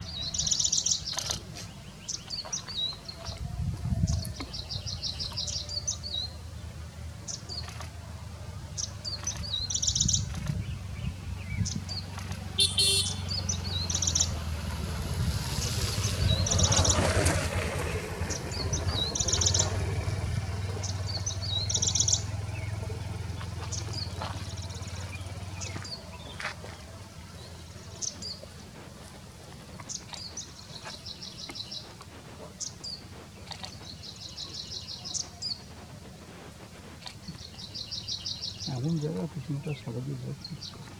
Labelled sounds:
Grey-breasted Prinia (Prinia hodgsonii)
- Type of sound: song
- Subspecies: hodgsonii
- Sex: male
- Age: adult
- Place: Bankura (near Biharinathparbat), Medinipur Division, West Bengal, India
- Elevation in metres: 150
- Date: 2023-05-01 12:24
- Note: Singing while sitting on the secondary vegetations beside road. Good population of Prinia hodgsonii present